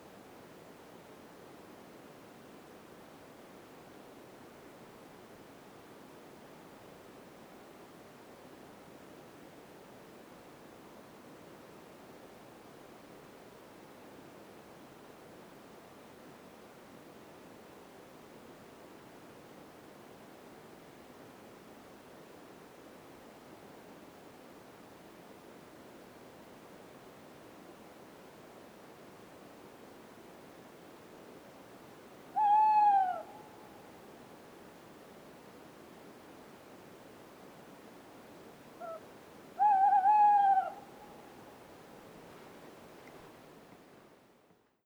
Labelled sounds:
Tawny Owl (Strix aluco)
- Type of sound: song